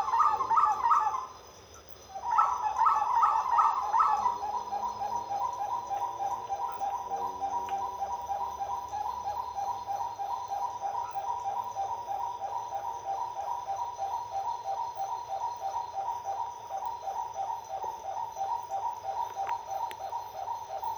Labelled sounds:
Spot-winged Wood Quail (Odontophorus capueira)